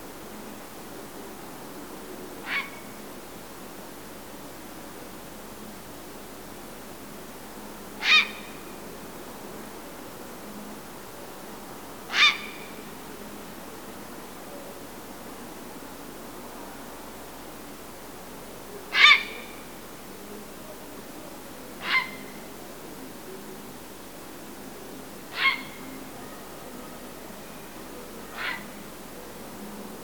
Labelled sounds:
Grey Heron (Ardea cinerea)
- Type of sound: flight call
- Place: Amersfoort, Amersfoort, Utrecht, Netherlands
- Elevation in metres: 10
- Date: 2017-04-02 01:40